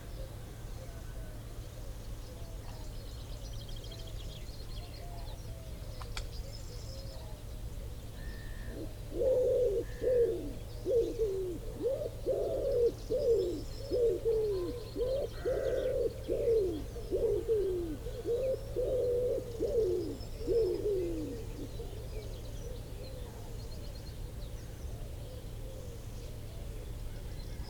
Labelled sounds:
Common Wood Pigeon (Columba palumbus)